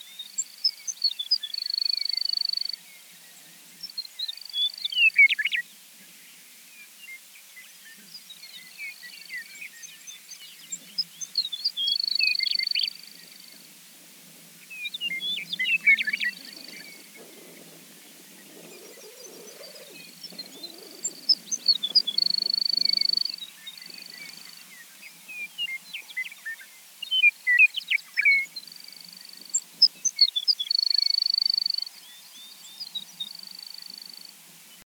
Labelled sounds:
Baird's Sparrow (Centronyx bairdii)
- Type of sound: song